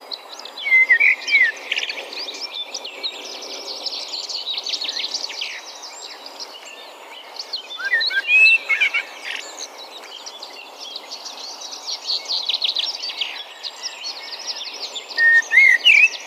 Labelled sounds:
Common Blackbird (Turdus merula)
- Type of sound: song
- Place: Augsburg, Siebentischwald, Nördl. Schiessplatzheide, Germany
- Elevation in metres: 500
- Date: 2014-05-10 07:00
- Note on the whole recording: in mixed forest, at the top of an old tree - in morning sun